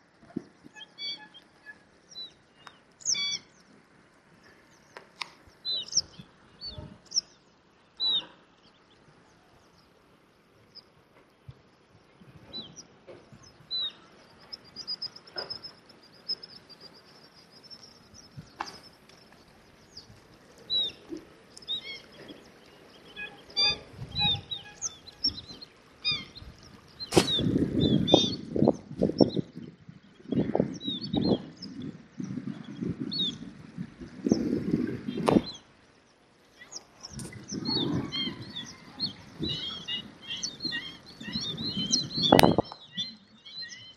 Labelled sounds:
River Tern (Sterna aurantia)
- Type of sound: call